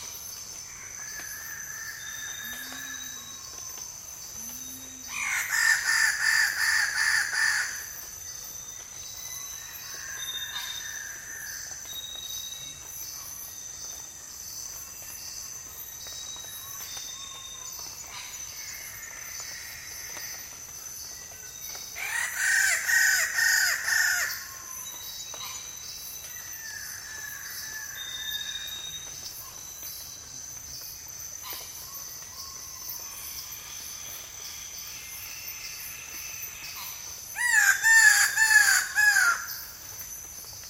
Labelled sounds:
Standardwing (Semioptera wallacii)
- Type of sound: song